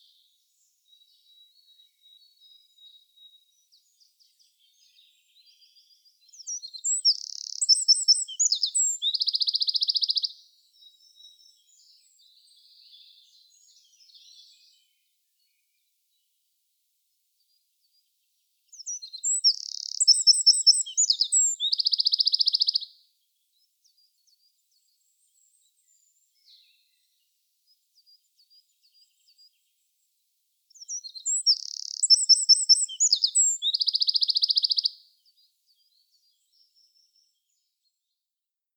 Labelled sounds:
Eurasian Wren (Troglodytes troglodytes)
- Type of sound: song